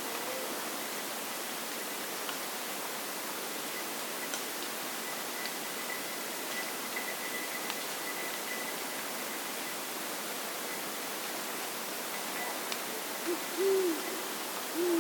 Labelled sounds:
Great Horned Owl (Bubo virginianus)